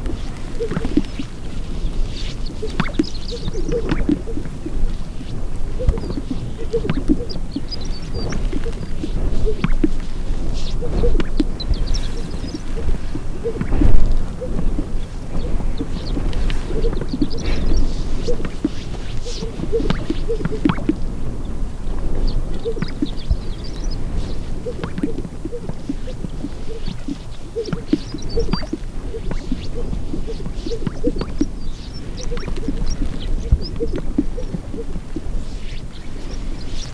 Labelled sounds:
Sage Grouse (Centrocercus urophasianus)
- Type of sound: song